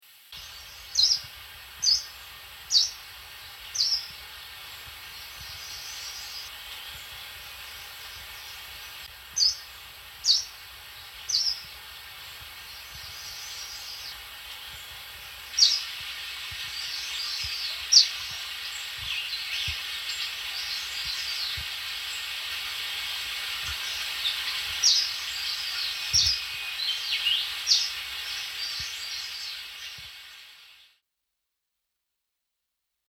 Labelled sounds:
Hume's Leaf Warbler (Phylloscopus humei)
- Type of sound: call
- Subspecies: mandellii
- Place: Shillong, India